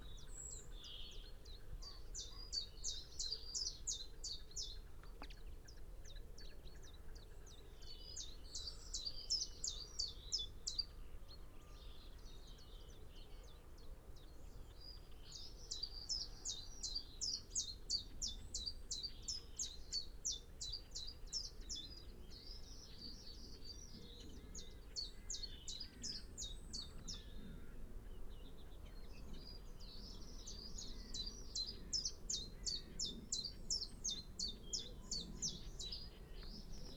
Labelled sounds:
Common Chiffchaff (Phylloscopus collybita)
- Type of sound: song
- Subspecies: collybita
- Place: Ryedale District (near West Lutton), North Yorkshire, England, United Kingdom
- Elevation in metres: 100
- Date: 2022-03-25 07:11